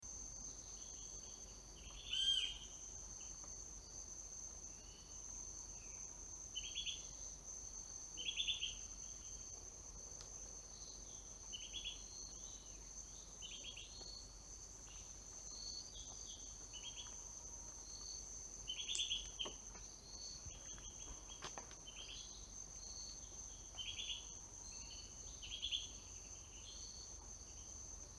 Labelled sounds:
Banded Woodpecker (Chrysophlegma miniaceum)
- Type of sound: call
- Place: Taman Negara National Park, Malaysia
- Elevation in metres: 110
- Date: 2018-08-02 09:16
- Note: The Banded Woodpecker calls early on and is followed by the Spectacled Bulbul. Neither bird was seen